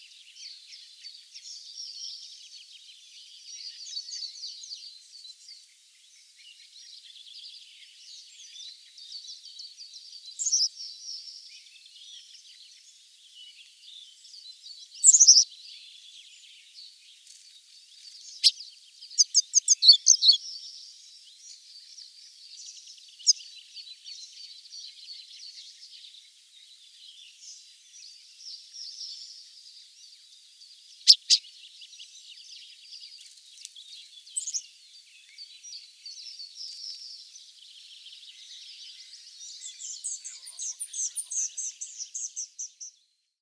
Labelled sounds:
European Pied Flycatcher (Ficedula hypoleuca)
- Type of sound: call
- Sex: male
- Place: Hammervatnet, Levanger, Nord-Trøndelag, Norway
- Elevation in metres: 30
- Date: 2015-05-13 07:30
- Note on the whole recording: Male performing low volume, strange sounds